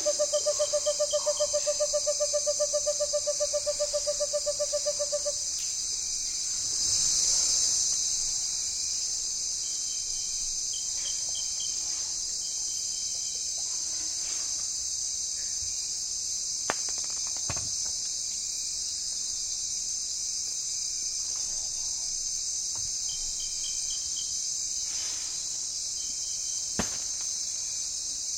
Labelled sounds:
Tawny-bellied Screech Owl (Megascops watsonii)